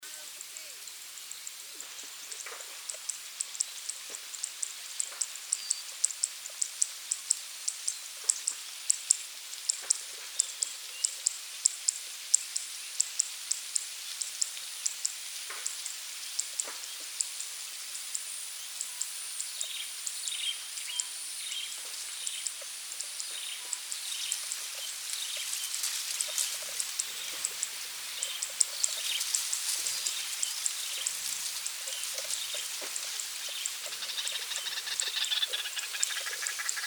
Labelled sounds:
Zitting Cisticola (Cisticola juncidis)
- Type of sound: song
- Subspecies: malaya
- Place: Bawolato, Nias Regency, North Sumatra, Indonesia
- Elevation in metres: 10
- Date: 2019-08-29 11:12